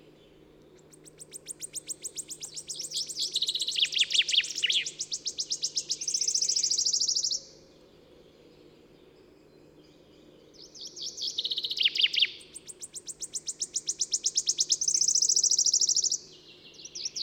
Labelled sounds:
Wood Warbler (Phylloscopus sibilatrix)
- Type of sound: song